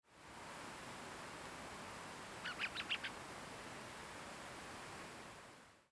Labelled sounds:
Ring Ouzel (Turdus torquatus)
- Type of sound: nocturnal flight call
- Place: Holmfirth, West Yorkshire, England, United Kingdom
- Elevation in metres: 150
- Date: 2022-04-27 02:42